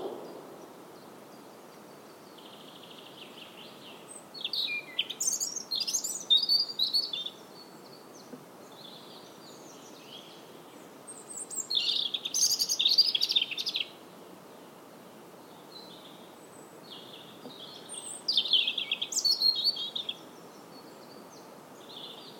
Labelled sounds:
European Robin (Erithacus rubecula)
- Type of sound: song